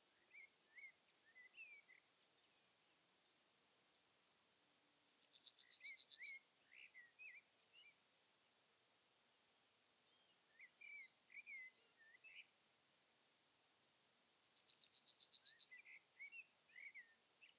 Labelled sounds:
Yellowhammer (Emberiza citrinella)
- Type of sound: song